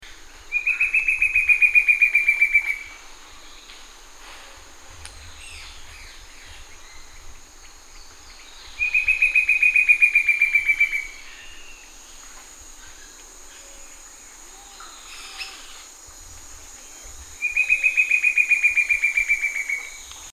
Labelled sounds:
East Amazonian Fire-eye (Pyriglena leuconota)
- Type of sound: song
- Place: Pacajá, Pará, Brazil
- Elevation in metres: 100
- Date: 2017-06-12 09:00